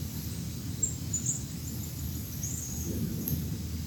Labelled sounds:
Variegated Fairywren (Malurus lamberti)
- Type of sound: begging call
- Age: nestling
- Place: Chermside Hills Reserve (near Chermside West), Brisbane City, Queensland, Australia
- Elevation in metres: 40
- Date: 2020-10-11 08:47
- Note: begging call made when parent delivers food